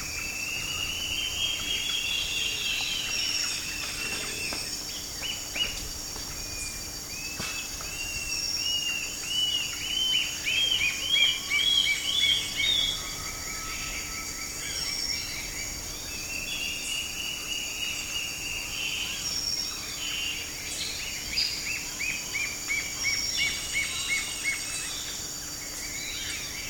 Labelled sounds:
White-flanked Antwren (Myrmotherula axillaris)